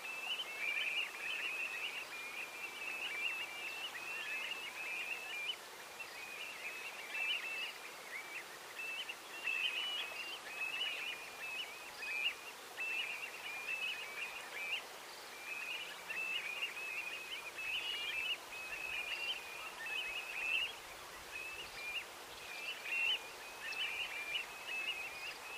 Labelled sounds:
Common Ringed Plover (Charadrius hiaticula)